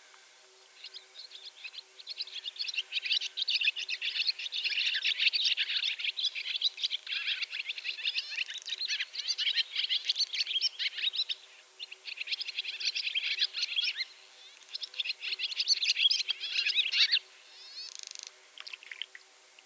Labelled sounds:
Barn Swallow (Hirundo rustica)
- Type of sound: song